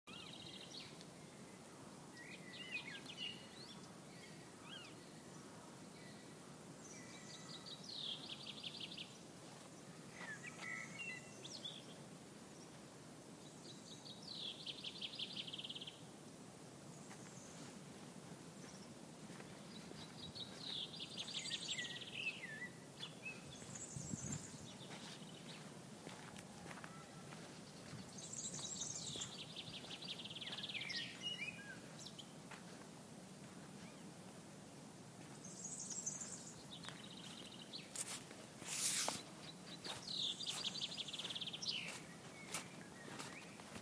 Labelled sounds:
Common Chaffinch (Fringilla coelebs)
- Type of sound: song
- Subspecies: africana
- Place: El Haouzia Bay (El Jadida, Morocco), Morocco
- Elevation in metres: 30
- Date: 2018-04-08 09:00